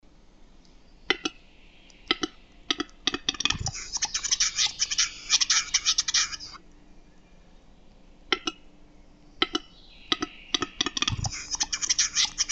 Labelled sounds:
Western Capercaillie (Tetrao urogallus)
- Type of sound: call, song
- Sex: male
- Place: Võru vald, Võrumaa, Estonia
- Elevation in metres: 90
- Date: 2018-04-26 07:21
- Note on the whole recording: Single stationary male in lekking area. Very close (< 3 m) but microphone not specially aimed at it. Volume changes mainly caused by the bird turning. Recorded from webcam Capercaillie (Metsis), Võru vald, Võrumaa, Estonia